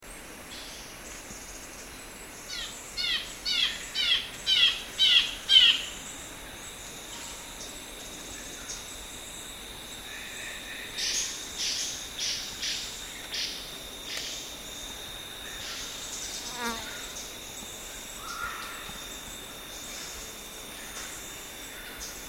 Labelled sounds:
Ashy-headed Babbler (Pellorneum cinereiceps)
- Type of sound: song
- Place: Puerto Princesa Subterranean NP, Sabang, Palawan, Philippines
- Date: 2009-04-25 08:00